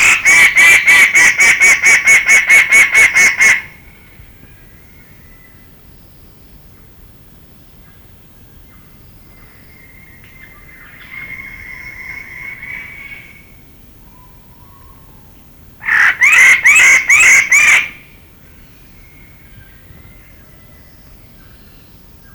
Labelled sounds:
Standardwing (Semioptera wallacii)
- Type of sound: song